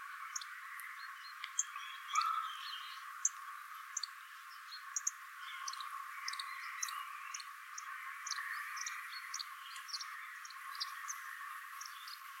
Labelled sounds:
Yellowhammer (Emberiza citrinella)
- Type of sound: flight call
- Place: Bobingen / Schwettinger -in Bayern, Germany
- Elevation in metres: 516
- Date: 2018-09-28